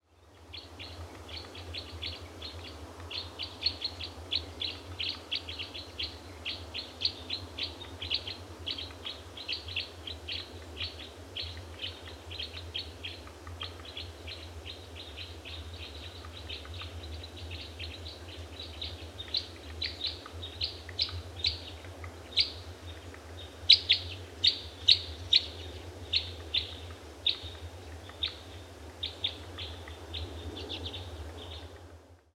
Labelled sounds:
Red Crossbill (Loxia curvirostra)
- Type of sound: flight call
- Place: Sönnerstgrundet, Umeå, Västerbottens län, Sweden
- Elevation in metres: 0
- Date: 2023-10-18 09:30